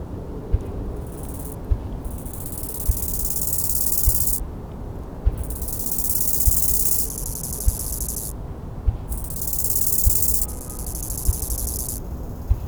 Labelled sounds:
Chorthippus biguttulus
- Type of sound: calling song
- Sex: male
- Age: adult
- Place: Cheboksary, Gorod Cheboksary, Chuvashia Republic, Russian Federation
- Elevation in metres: 150
- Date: 2023-08-26 10:30